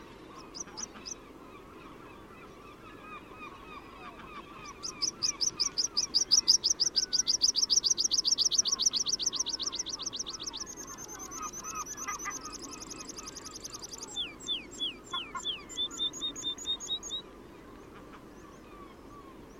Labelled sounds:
Meadow Pipit (Anthus pratensis)
- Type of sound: song
- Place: Hornoya, Norway
- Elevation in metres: 55
- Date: 2012-06-25 22:20